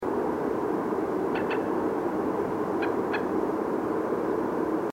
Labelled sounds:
Common Moorhen (Gallinula chloropus)
- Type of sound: flight call
- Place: Thurrock (near Chafford Hundred), Essex, England, United Kingdom
- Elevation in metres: 30
- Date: 2017-07-15 00:00